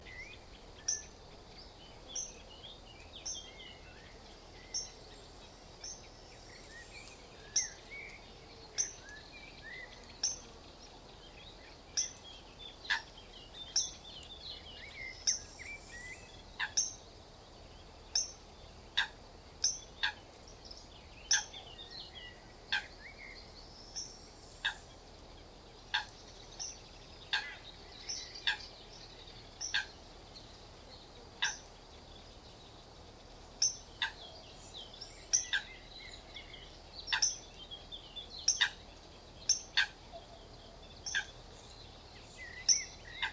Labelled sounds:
Eurasian Coot (Fulica atra)
- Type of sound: call
- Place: Saulgé, Vienne, Aquitaine-Limousin-Poitou-Charentes, France
- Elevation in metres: 120
- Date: 2018-05-08 09:00